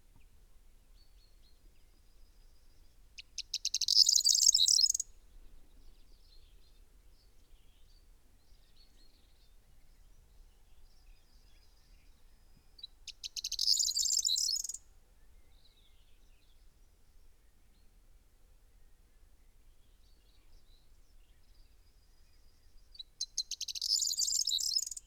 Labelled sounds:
Corn Bunting (Emberiza calandra)
- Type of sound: song